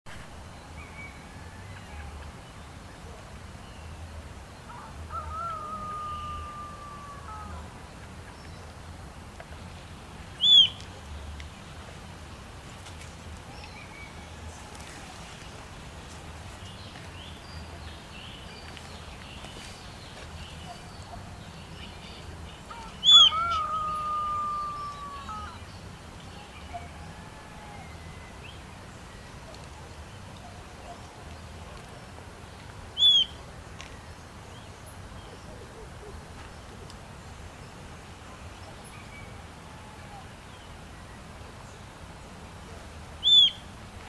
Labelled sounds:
Ochre-breasted Antpitta (Grallaricula flavirostris)
- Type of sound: song
- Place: Las Tangaras. El Carmen. Choco, Colombia
- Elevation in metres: 1950
- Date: 2012-08-20 06:14